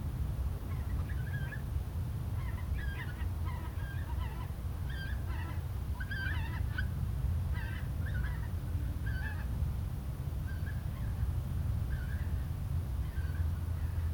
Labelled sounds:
Greater White-fronted Goose (Anser albifrons)
- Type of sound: flight call
- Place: Arnhem, Arnhem, Gelderland, Netherlands
- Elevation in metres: 10
- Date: 2015-10-05 02:00
- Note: Tundra-beans in the same group